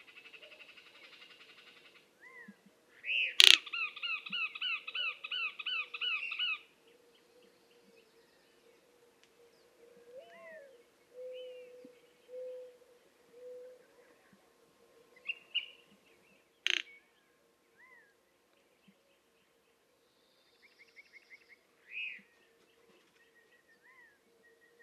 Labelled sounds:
Greater Roadrunner (Geococcyx californianus)
- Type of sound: bill rattle